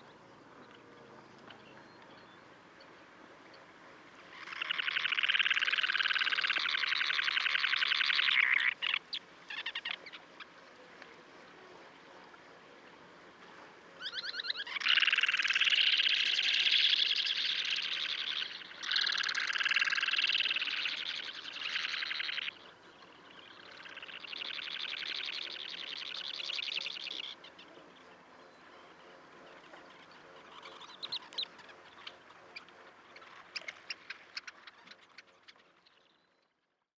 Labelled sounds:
Semipalmated Sandpiper (Calidris pusilla)
- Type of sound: song